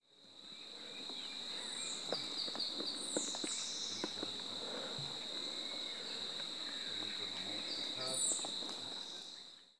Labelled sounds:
Malagasy Green Sunbird (Cinnyris notatus)
- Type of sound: call
- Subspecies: moebii
- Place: above Mvouni, Grand Comoro, Comoros
- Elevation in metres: 1300
- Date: 2012-11-08 07:00
- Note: Possibly Malagasy Bulbul in the background